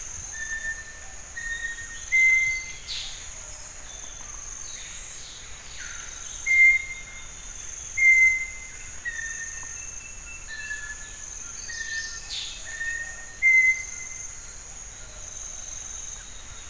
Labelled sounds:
Southern Nightingale-Wren (Microcerculus marginatus)
- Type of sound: song